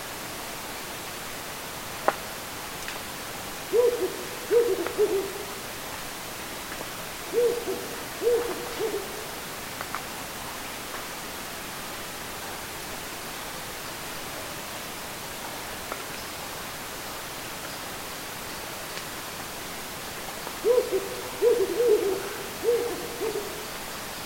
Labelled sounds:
African Wood Owl (Strix woodfordii)
- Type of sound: call